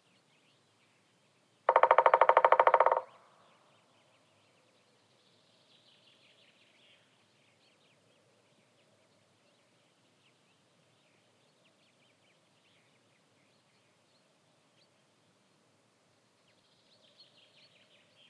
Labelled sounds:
Eurasian Three-toed Woodpecker (Picoides tridactylus)
- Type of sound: drumming